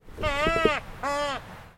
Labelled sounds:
Waved Albatross (Phoebastria irrorata)
- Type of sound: call
- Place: Galápagos Islands, Ecuador
- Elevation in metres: 30
- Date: 2016-08-03 09:30
- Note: One of pair with chick calling once. At nest close to path